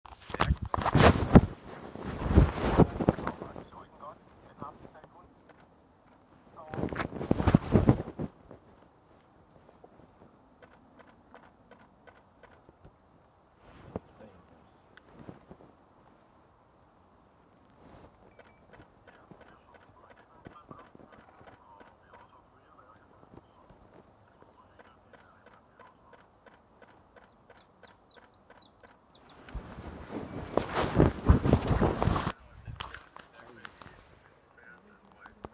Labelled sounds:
Iberian Chiffchaff (Phylloscopus ibericus)
- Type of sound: song
- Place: Bindslev, Hjørring Municipality, North Denmark Region, Denmark
- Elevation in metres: 10
- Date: 2018-05-13 16:00